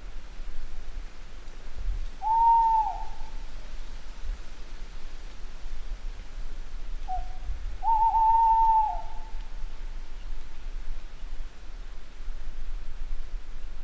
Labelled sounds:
Tawny Owl (Strix aluco)
- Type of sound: song